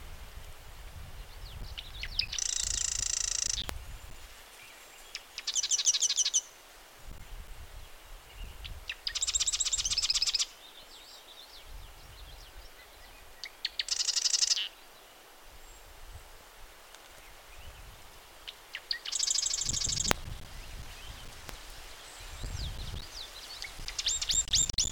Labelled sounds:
Marsh Wren (Cistothorus palustris)
- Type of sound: song
- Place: Quilcene, Jefferson County, Washington, United States
- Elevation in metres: 30
- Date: 2020-06-29 19:59